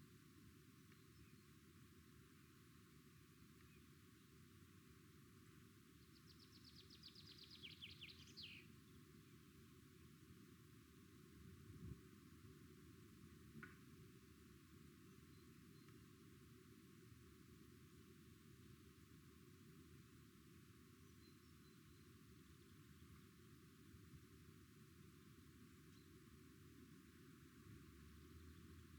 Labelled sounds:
Common Chaffinch (Fringilla coelebs)